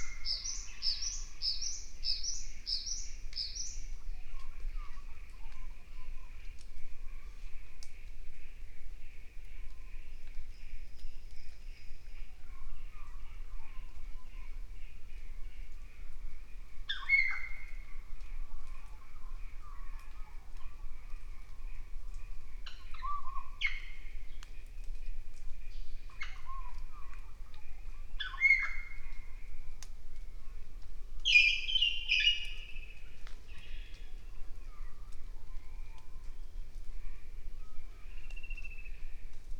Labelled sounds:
Grey Currawong (Strepera versicolor)
- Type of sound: call
- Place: Silverton, Yankalilla, South Australia, Australia
- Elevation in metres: 280
- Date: 2022-08-14 06:30
- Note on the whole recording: A sequence of dawn calls. The last very last call in this clip sounds to me like a Grey Currawong. Personally, I had never previously heard a Grey Currawong making this type of call, and was uncertain about its identity